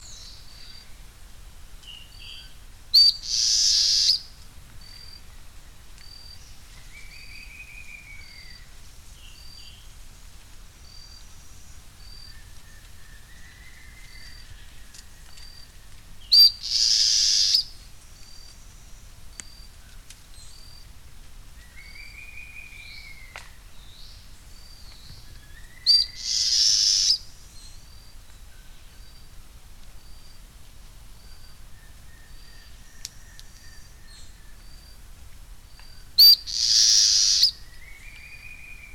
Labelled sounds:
Ochre-rumped Antbird (Drymophila ochropyga)
- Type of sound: song
- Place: Intervales National Park, Sao Paulo, Brazil
- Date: 2004-08-05 10:30
- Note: ID certainty 100%. (Archiv. tape 331 side A track 23 seq. A)